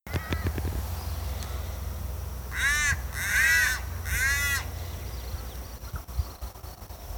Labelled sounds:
Cuban Palm Crow (Corvus minutus)
- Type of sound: call
- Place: Jimaguayú, Camagüey, Cuba
- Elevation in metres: 130
- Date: 2017-03-29 08:09
- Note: 4 birds present